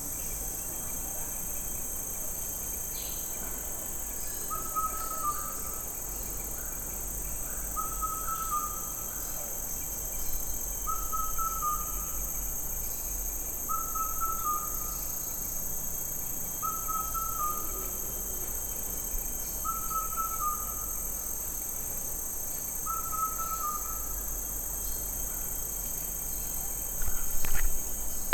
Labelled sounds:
Indian Cuckoo (Cuculus micropterus)
- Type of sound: call